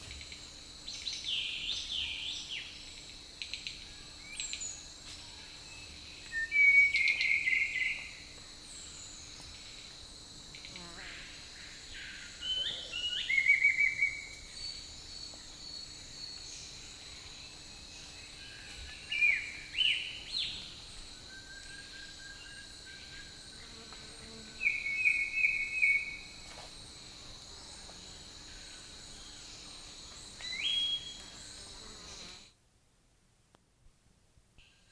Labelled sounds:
Lawrence's Thrush (Turdus lawrencii)